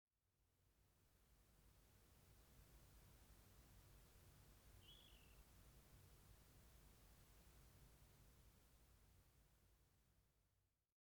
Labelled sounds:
Water Rail (Rallus aquaticus)
- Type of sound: nocturnal flight call
- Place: Rùm, Highland Council, Scotland, United Kingdom
- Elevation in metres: 10
- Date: 2022-03-27 01:50